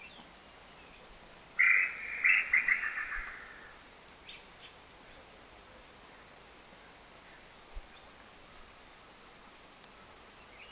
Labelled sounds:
Tataupa Tinamou (Crypturellus tataupa)
- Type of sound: song